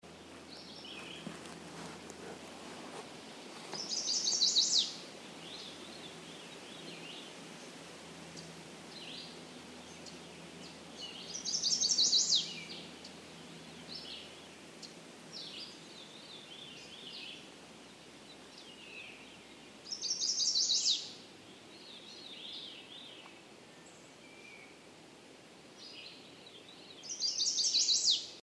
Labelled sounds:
Chestnut-sided Warbler (Setophaga pensylvanica)
- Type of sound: song
- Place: Richford, Tioga County, New York, United States
- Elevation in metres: 600
- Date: 2020-05-30 09:00